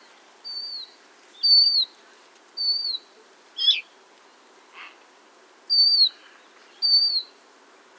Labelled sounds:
Siberian Rubythroat (Calliope calliope)
- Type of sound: call
- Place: Mai Po Nature Reserve, New Territories, Hong Kong, China
- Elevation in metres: 5
- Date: 2021-12-03 06:30
- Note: Reed marsh. Normalised, 12db HP filter at 1.5kHz